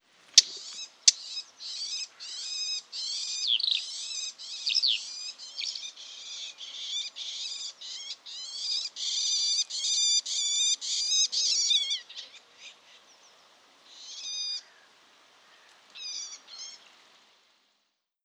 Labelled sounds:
Red-backed Shrike (Lanius collurio)
- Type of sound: begging call, call
- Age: juvenile
- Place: Djäkneböle, Umeå, Västerbottens län, Sweden
- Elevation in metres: 40
- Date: 2022-07-31 06:00